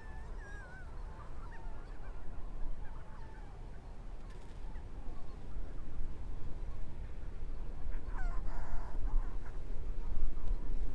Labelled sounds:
Manx Shearwater (Puffinus puffinus)
- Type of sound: call